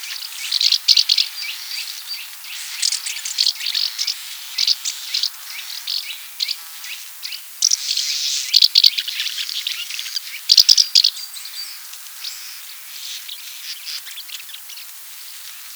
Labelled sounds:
Common House Martin (Delichon urbicum)